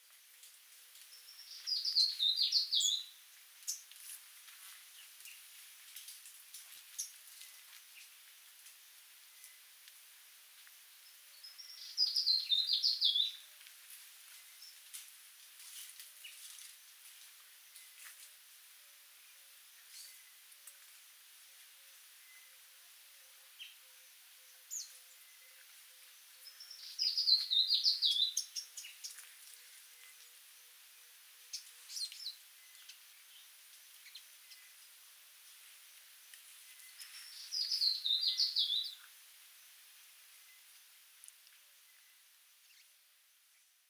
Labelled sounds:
Green Crombec (Sylvietta virens)
- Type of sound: song
- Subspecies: flaviventris
- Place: Diembéring (écoparc), Oussouye, Casamance, Senegal
- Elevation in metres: 20
- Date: 2017-03-06 12:30
- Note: High-pitched calls in background may be Collared Sunbird